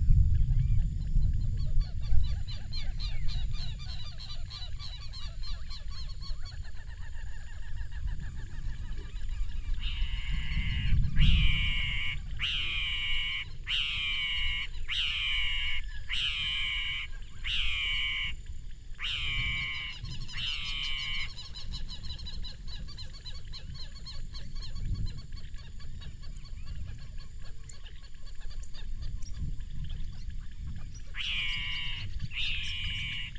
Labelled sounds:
Black-capped Donacobius (Donacobius atricapilla)